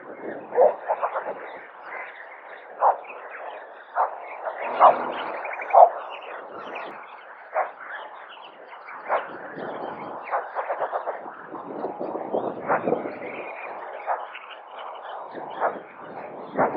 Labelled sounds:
Common Cuckoo (Cuculus canorus)
- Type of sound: call, excitation call
- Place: Vauvert, Gard, Languedoc-Roussillon, France
- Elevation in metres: 0
- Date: 2017-05-12 06:30